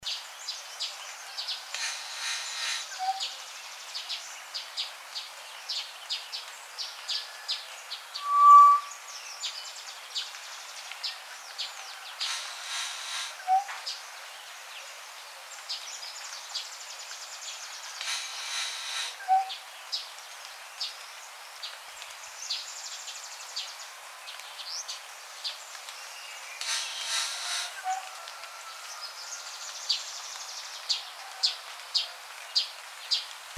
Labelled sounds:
Tropical Boubou (Laniarius major)
- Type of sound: call
- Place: Spring Valley, Nairobi, Kenya
- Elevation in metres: 1700
- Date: 1998-10-10 06:25